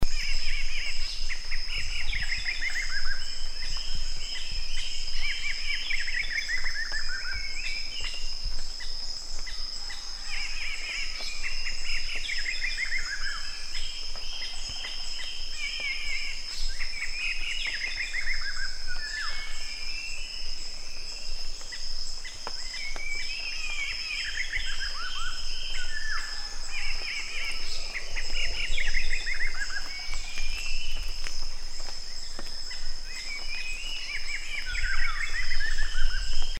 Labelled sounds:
Northern Golden Bulbul (Hypsipetes longirostris)
- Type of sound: call, song
- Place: Palau Batudaka, Togian Islands, nr Taningkola, Indonesia
- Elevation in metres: 30
- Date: 2011-06-20 07:00